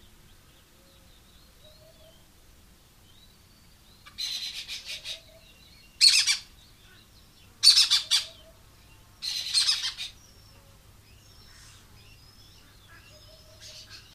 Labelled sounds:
Lesser Kestrel (Falco naumanni)